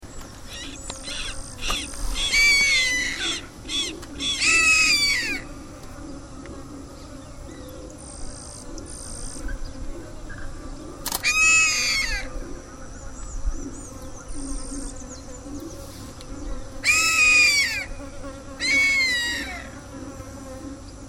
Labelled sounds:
Black Caracara (Daptrius ater)
- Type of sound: call
- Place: Tambopata National Reserve, Tambopata, Madre de Dios, Peru
- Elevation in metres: 220
- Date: 2014-11-04 15:30
- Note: 5 birds together